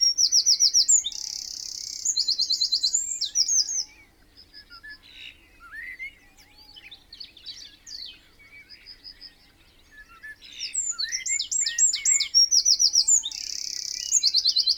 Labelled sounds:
Common Blackbird (Turdus merula)